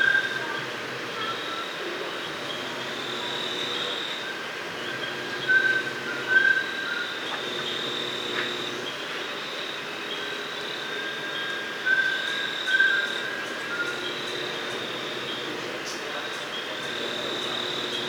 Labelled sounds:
Mountain Scops Owl (Otus spilocephalus)
- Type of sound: song